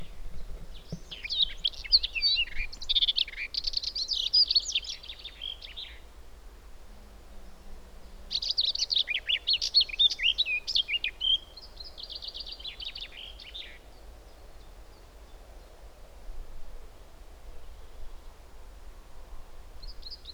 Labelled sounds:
Garden Warbler (Sylvia borin)
- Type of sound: song
- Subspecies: borin
- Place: Great Britain (near Tattersett), Norfolk, England, United Kingdom
- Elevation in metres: 50
- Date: 2020-06-23 10:30